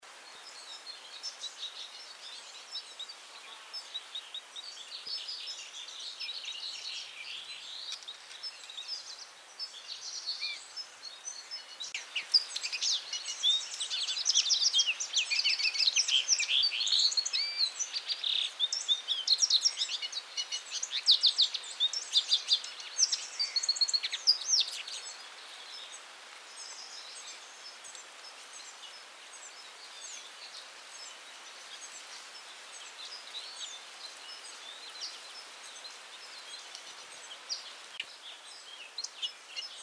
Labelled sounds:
Lawrence's Goldfinch (Spinus lawrencei)
- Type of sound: call, song
- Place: Meling Ranch, Sierra San Pedro Martir, Baja California, Mexico
- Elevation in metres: 600
- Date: 2006-05-08